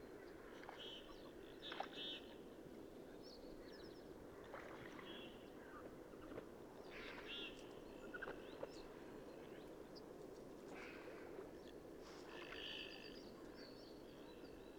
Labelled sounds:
Common Goldeneye (Bucephala clangula)